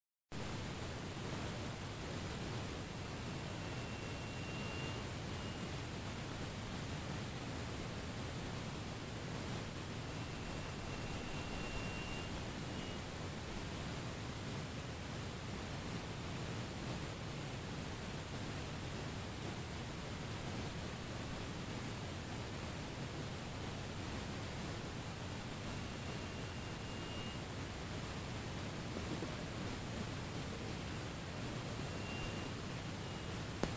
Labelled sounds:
Black-and-gold Cotinga (Lipaugus ater)
- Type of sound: song
- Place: Estrada das Agulhas Negras, Parque Nacional Itatiaia, Itamonte, Minas Gerais, Brazil
- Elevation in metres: 1900
- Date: 2016-06-22 8:33